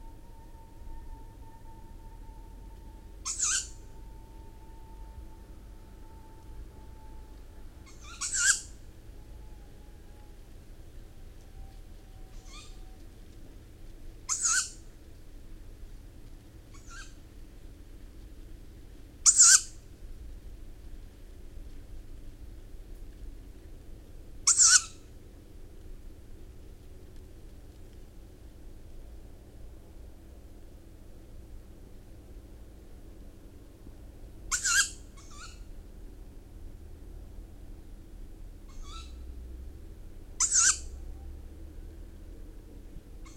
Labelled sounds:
Tawny Owl (Strix aluco)
- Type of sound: begging call